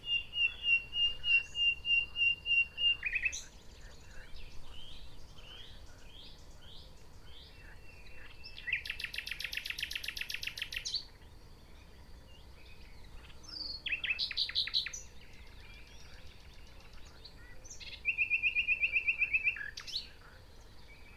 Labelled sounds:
Common Nightingale (Luscinia megarhynchos)
- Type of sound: song